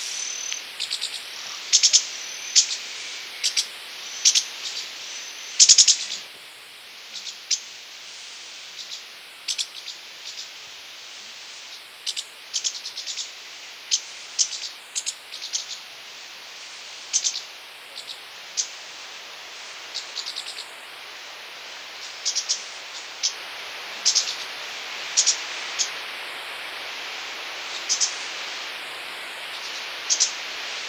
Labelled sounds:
Star-throated Antwren (Rhopias gularis)
- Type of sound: alarm call
- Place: Serra da Cantareira, Guarulhos, São Paulo, Brazil
- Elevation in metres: 890
- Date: 1995-01-08 10:40
- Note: DCB 062-9